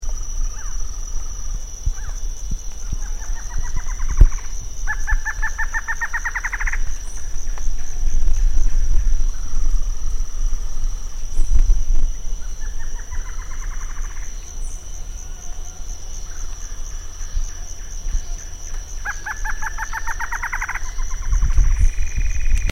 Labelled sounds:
Planalto Slaty Antshrike (Thamnophilus pelzelni)
- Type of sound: song
- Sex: male
- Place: Estação de Pesquisa do Canguçu - Pium - Tocantins State, Brazil
- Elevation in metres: 180
- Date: 2009-11-06 11:30